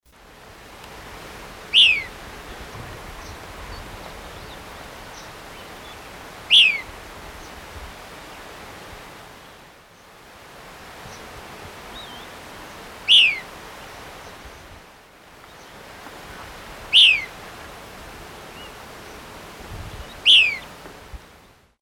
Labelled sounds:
White-crested Elaenia (Elaenia albiceps)
- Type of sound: call
- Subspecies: griseigularis
- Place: Loja: Celica, Ecuador
- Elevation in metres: 2000